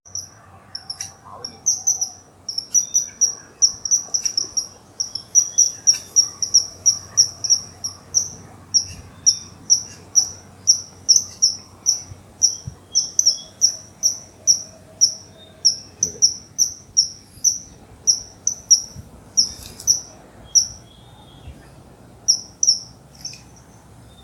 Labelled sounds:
Cerulean Kingfisher (Alcedo coerulescens)
- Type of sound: alarm call, duet
- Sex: male
- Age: adult
- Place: Teluk Terima, Gerokgak, Buleleng Regency, Bali, Indonesia
- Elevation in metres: 0
- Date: 2023-03-14 15:30